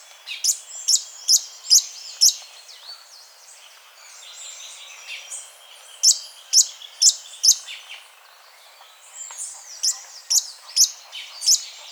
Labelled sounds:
Brown Violetear (Colibri delphinae)
- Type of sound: song